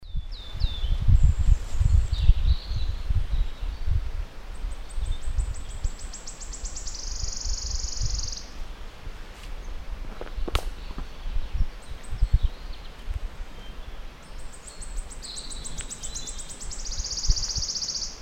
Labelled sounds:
Wood Warbler (Phylloscopus sibilatrix)
- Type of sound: song
- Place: Artikutza, Gipuzkoa-Nafarroa, Spain
- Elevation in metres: 600
- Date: 2017-06-02 12:00